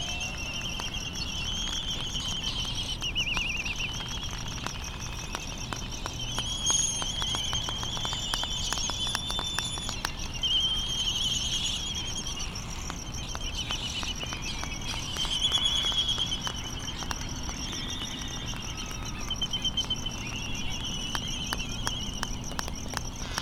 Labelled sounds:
Laysan Albatross (Phoebastria immutabilis)